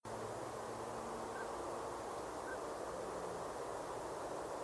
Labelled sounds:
Northern Pintail (Anas acuta)
- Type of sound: flight call, nocturnal flight call
- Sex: male
- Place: Chesterton, Cambridge, United Kingdom
- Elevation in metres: 10
- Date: 2021-03-07 22:30